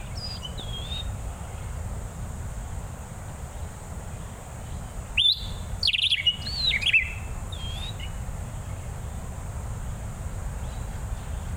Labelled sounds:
Sombre Greenbul (Andropadus importunus)
- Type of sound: call